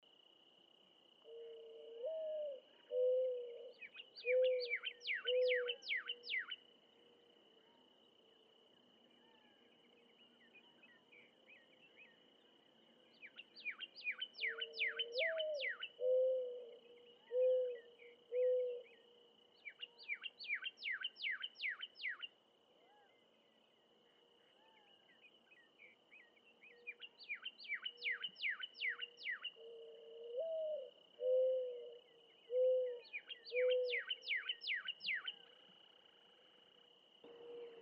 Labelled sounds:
Mourning Dove (Zenaida macroura)
- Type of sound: song
- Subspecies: marginella
- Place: State Line Road, Hidalgo County, New Mexico, United States
- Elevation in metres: 1200
- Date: 2015-06-16 04:40